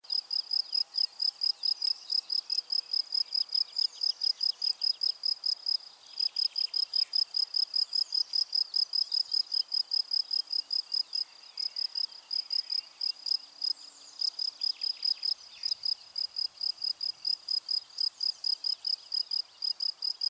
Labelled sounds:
Field Cricket (Gryllus campestris)
- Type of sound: song
- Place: D, NW, GL, Wahner Heide, Geisterbusch, Germany
- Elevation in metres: 70
- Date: 2020-06-03 09:19
- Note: Field Cricket common in the "Wahner Heide"